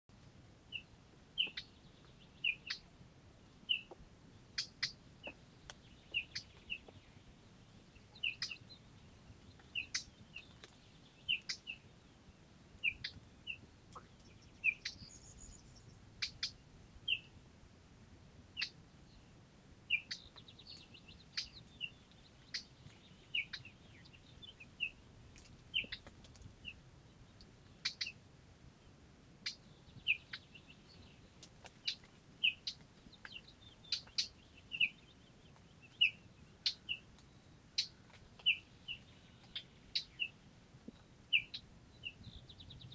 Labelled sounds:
Whinchat (Saxicola rubetra)
- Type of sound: alarm call, call
- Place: Dahme-Spreewald (near Heidesee), Brandenburg, Germany
- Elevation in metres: 40
- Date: 2016-06-14 05:30